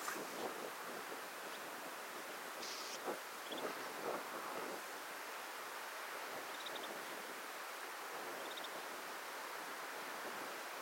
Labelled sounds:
Snow Bunting (Plectrophenax nivalis)